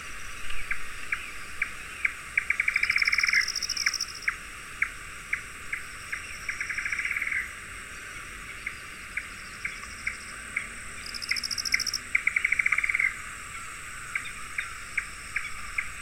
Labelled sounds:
Indian Nightjar (Caprimulgus asiaticus)
- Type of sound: call